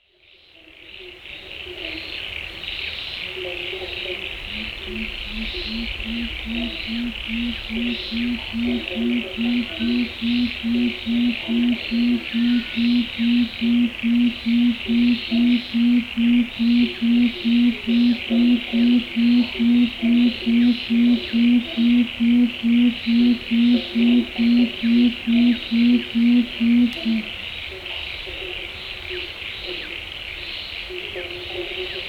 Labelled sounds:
Tawny Frogmouth (Podargus strigoides)
- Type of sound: song
- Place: Kings Plains National Park, New South Wales, Australia
- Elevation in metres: 900
- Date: 2018-09-12 05:00